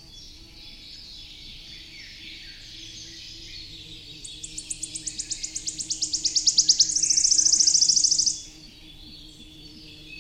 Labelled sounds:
Wood Warbler (Phylloscopus sibilatrix)
- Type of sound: song